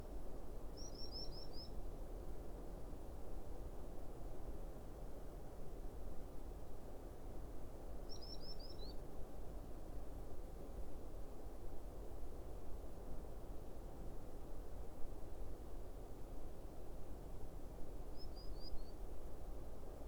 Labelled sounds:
Common Sandpiper (Actitis hypoleucos)
- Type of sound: nocturnal flight call
- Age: adult
- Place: Kristinelund, Mörbylånga Municipality, Kalmar län, Sweden
- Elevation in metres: 20
- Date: 2022-05-14 23:00